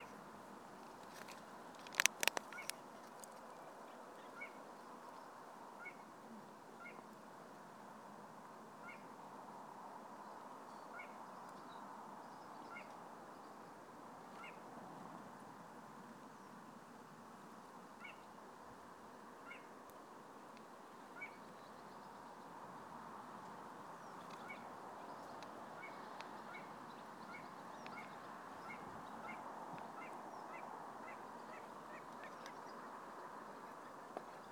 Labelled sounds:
Little Crake (Zapornia parva)
- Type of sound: song
- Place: Sorgenfridammen, Norway
- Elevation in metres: 0
- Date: 2021-06-01 22:59